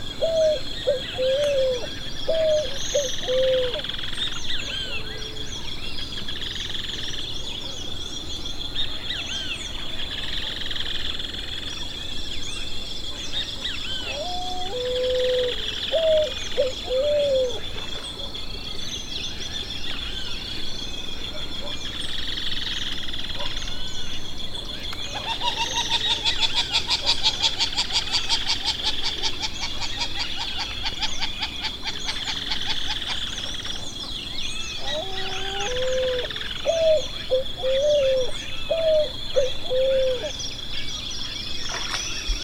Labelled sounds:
Picazuro Pigeon (Patagioenas picazuro)
- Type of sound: song